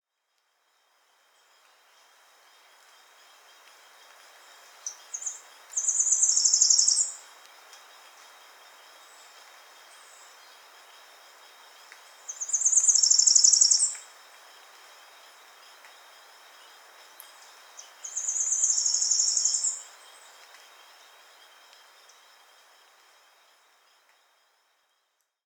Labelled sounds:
Tropical Parula (Setophaga pitiayumi)
- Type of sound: song
- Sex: male
- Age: adult
- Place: Otun-Quimbaya, Colombia
- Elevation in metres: 2100
- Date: 2022-07-11 12:13